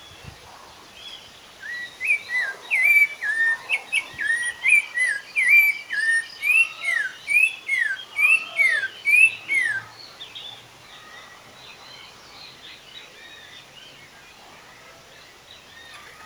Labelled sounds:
Rufous-bellied Thrush (Turdus rufiventris)
- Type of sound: song